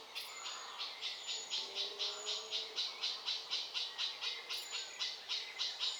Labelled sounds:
Garden Warbler (Sylvia borin)
- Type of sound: alarm call
- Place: Svensksundsviken, Norrköping Municipality, Östergötland County, Sweden
- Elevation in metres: 10
- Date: 2023-07-09 05:56